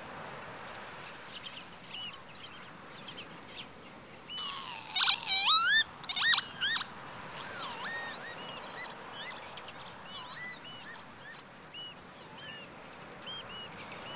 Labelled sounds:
Northern Lapwing (Vanellus vanellus)
- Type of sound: nocturnal flight call